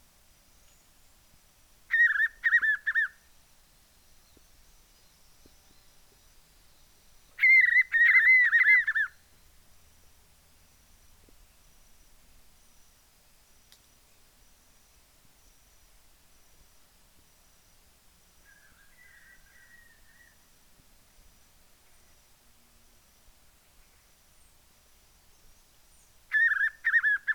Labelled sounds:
Caatinga Puffbird (Nystalus maculatus)